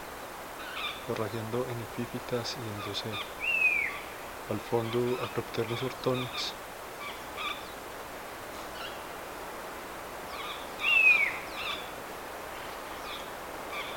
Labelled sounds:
Fuertes's Parrot (Hapalopsittaca fuertesi)